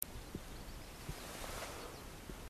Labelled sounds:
Golden-fronted Whitestart (Myioborus ornatus)
- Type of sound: song
- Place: La Lana, San Pedro de los Milagros, Antioquia, Colombia
- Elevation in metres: 2700